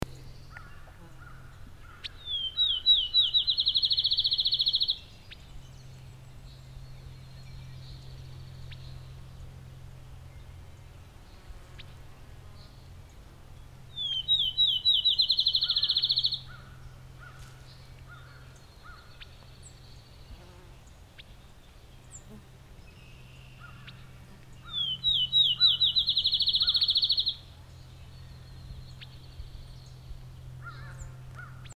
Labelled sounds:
Field Sparrow (Spizella pusilla)
- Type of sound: song
- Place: Finger Lakes National Forest, New York, United States
- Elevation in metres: 550
- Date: 2018-06-16 07:00